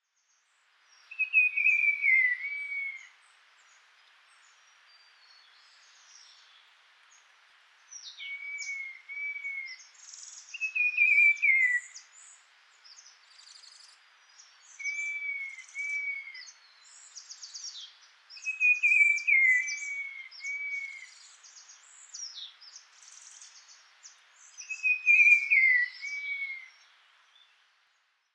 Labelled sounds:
Spectacled Barwing (Actinodura ramsayi)
- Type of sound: song
- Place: Phou Sam Soum, Xiangkhouang, Laos
- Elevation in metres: 2200
- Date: 2023-04-24 07:45